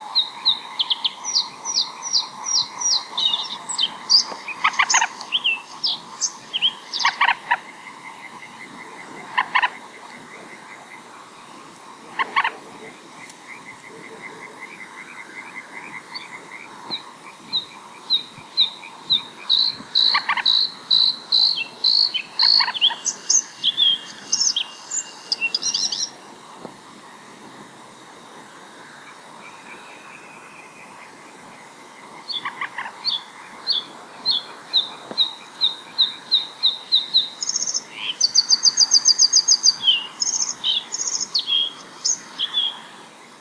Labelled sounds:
Bluethroat (Luscinia svecica)
- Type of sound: call
- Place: Polder Fleethof, District MST, Fed. State MVP., Germany
- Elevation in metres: 5
- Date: 2012-04-30 23:00